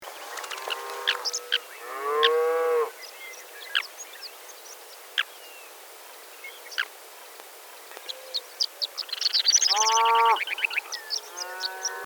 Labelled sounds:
Mountain Plover (Charadrius montanus)
- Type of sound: flight call
- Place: Pawnee National Grassland, Colorado, United States
- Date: 2008-04-14 07:30
- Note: These calls given by a pair of birds in flight; one flight display on the end of the cut. Loud cattle throughout the cut